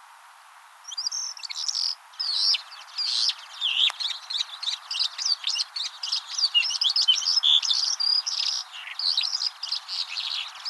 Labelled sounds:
Calandra Lark (Melanocorypha calandra)
- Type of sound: flight song